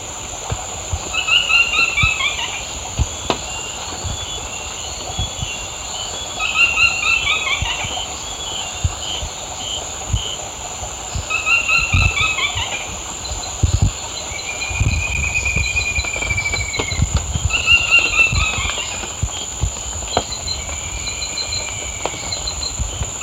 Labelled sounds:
Buff-throated Foliage-gleaner (Automolus ochrolaemus)
- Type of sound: song